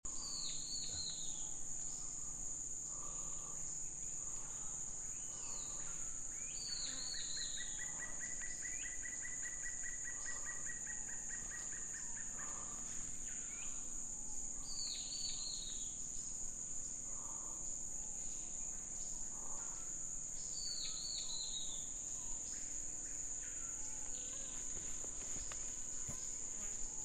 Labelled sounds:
Yellow-crowned Elaenia (Myiopagis flavivertex)
- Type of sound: song
- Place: Matraca trail, Inirida, Guainia, Colombia
- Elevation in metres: 100
- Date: 2017-02-16 15:30
- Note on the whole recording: Calling from the canopy of tall varzea, dry at this season